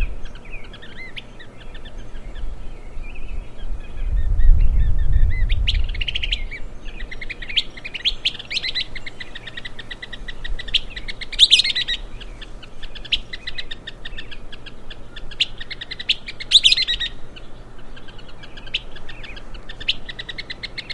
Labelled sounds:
Western Kingbird (Tyrannus verticalis)
- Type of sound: song